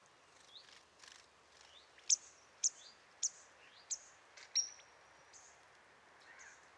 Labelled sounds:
Grey Wagtail (Motacilla cinerea)
- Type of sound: flight call
- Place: Herblay, Val-d'Oise, Île-de-France, France
- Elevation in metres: 20
- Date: 2019-11-24 08:30